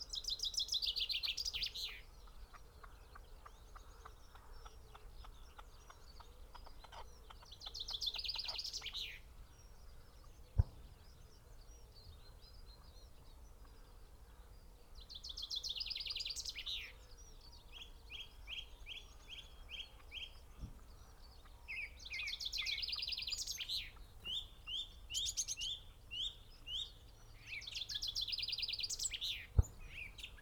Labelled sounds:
Common Chaffinch (Fringilla coelebs)
- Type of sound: song
- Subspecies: coelebs
- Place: Ryedale District, (near Helperthorpe), North Yorkshire, England, United Kingdom
- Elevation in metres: 80
- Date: 2020-03-25 06:29